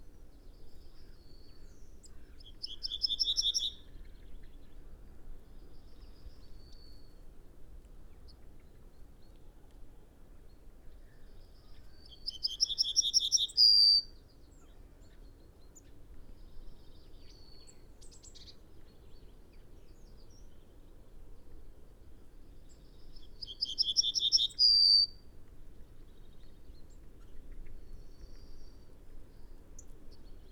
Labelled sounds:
Yellowhammer (Emberiza citrinella)
- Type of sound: song
- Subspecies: citrinella
- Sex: male
- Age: adult
- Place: Ryedale District (near West Lutton), North Yorkshire, England, United Kingdom
- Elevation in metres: 90
- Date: 2022-01-06 08:13